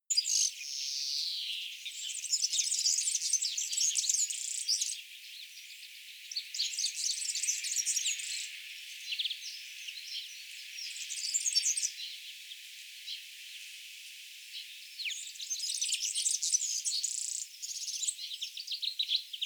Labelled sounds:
European Serin (Serinus serinus)
- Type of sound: song
- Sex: male
- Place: Gedser, Danmarksgade, Denmark
- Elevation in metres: 8
- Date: 2021-04-03 11:36